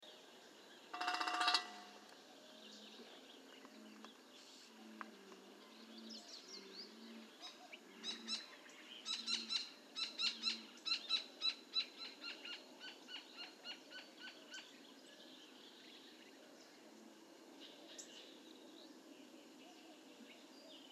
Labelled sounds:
Gila Woodpecker (Melanerpes uropygialis)
- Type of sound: call, drumming, duet
- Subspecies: uropygialis
- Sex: male, uncertain
- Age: adult, uncertain
- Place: San Bernardino National Wildlife Refuge, Cochise County, Arizona, United States
- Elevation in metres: 1100
- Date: 2020-07-03 06:32
- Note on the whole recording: male drumming on a metal post, also a long-distance duet with another bird